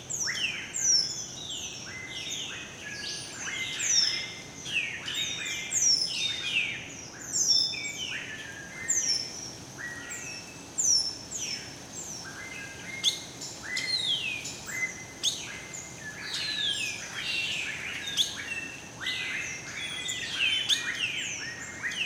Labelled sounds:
Melodious Blackbird (Dives dives)
- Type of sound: call